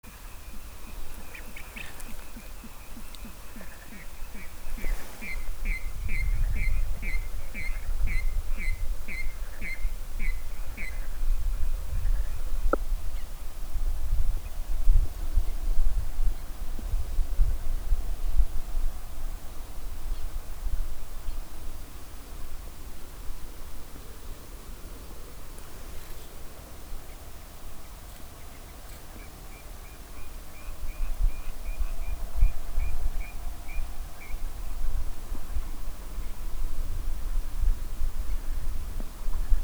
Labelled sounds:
Brown-cheeked Rail (Rallus indicus)
- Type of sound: song
- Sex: male
- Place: Khasanskiy rayon, Primorskiy kray, Russian Federation
- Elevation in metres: 130
- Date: 2015-05-08 21:00